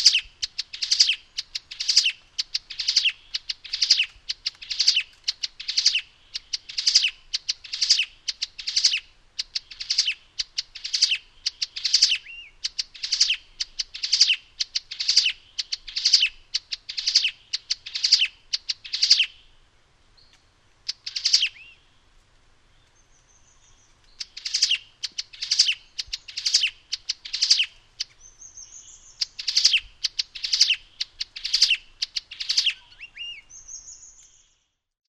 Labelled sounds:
Red-tailed Vanga (Calicalicus madagascariensis)
- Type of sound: call